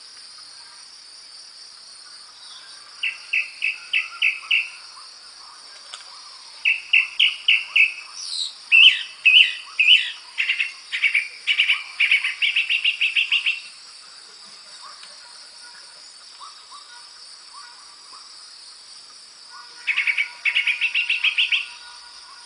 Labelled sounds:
Chalk-browed Mockingbird (Mimus saturninus)
- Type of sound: song